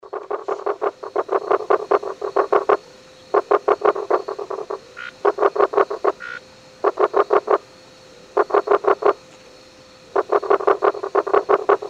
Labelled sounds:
Boana rosenbergi
- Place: Imbabura, east of Lita, Ecuador
- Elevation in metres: 650
- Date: 1987-10-15 20:45
- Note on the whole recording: ID by Hoogmoed: Hyla rosenbergi